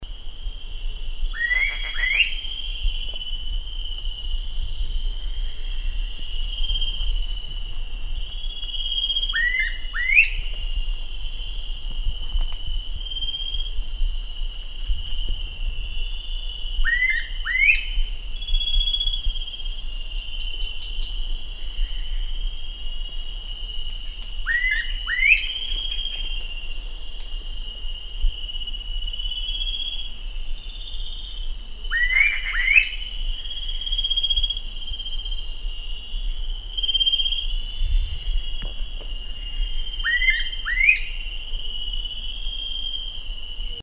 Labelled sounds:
Santa Marta Antpitta (Grallaria bangsi)
- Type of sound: song
- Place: RNA El Dorado, Sierra de Santa Marta, Magdalena, Colombia
- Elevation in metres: 2000
- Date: 2007-06-22 17:54